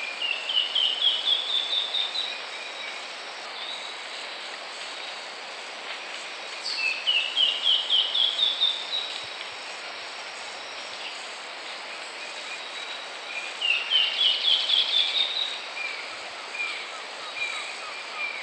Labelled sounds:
Long-winged Antwren (Myrmotherula longipennis)
- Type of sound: song